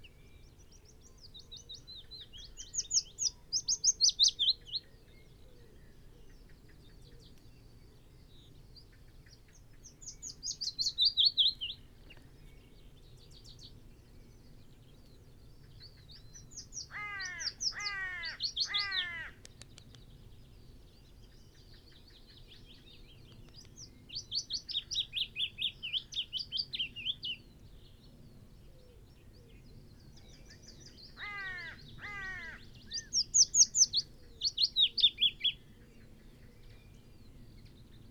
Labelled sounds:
Willow Warbler (Phylloscopus trochilus)
- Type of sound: song
- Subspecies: trochilus
- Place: Ryedale District (near West Lutton), North Yorkshire, England, United Kingdom
- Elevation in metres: 100
- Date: 2022-04-17 07:17